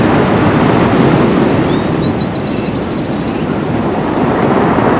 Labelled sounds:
Peruvian Seaside Cinclodes (Cinclodes taczanowskii)
- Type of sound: song
- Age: adult
- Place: Playa La Herradura, Peru
- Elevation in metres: 2
- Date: 2019-08-02 08:30
- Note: A pair got reunited on a rocky beach close to the shore. One individual sang to the arriving one while opening and closing rapidly its wings